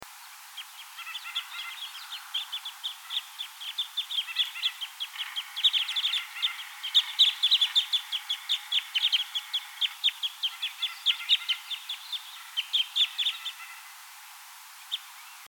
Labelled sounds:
Red Crossbill (Loxia curvirostra)
- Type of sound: call
- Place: Montezuma County, Colorado, United States
- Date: 2007-07-13 07:05
- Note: 'type 2' individuals